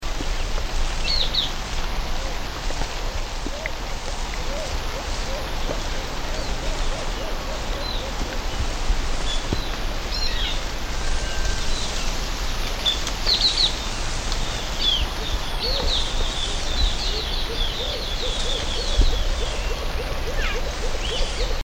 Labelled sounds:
Citrine White-eye (Zosterops semperi)
- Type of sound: call
- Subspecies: semperi
- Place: Ngarmeduu Bay Conservation Area, Koror, Palau
- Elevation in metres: 10